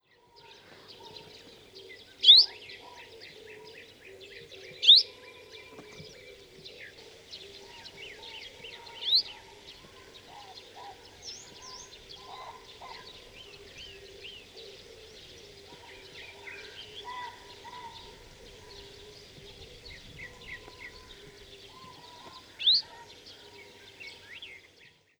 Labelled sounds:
Common Rosefinch (Carpodacus erythrinus)
- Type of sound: call
- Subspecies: grebnitskii
- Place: Muraviovka Park, Russian Federation
- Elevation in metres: 120
- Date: 2016-05-17 05:11